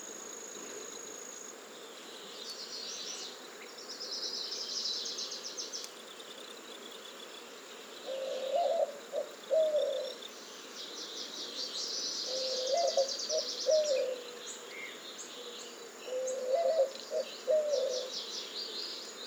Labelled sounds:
White-winged Dove (Zenaida asiatica)
- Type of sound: song